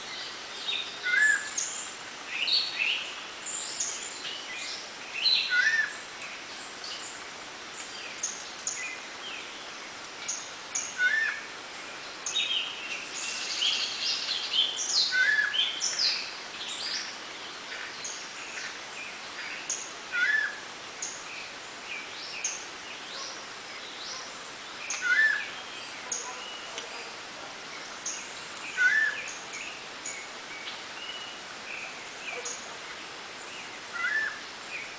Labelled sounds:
White-necked Thrush (Turdus albicollis)
- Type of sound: call
- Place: Sitio Tomio, Salete, Santa Catarina State, Brazil
- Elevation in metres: 460
- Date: 2011-10-15 09:10